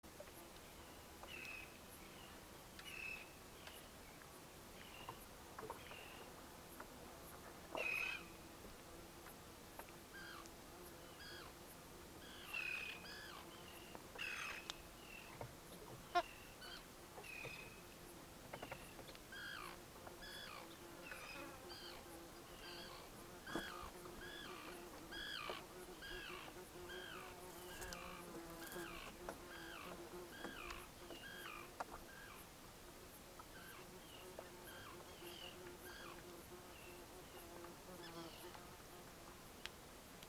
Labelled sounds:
Common Tern (Sterna hirundo)
- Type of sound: begging call, call, flight call
- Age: adult, juvenile
- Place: Vorotynsky District, Nizhny Novgorod Oblast, Russian Federation
- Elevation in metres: 60
- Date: 2020-08-02 19:30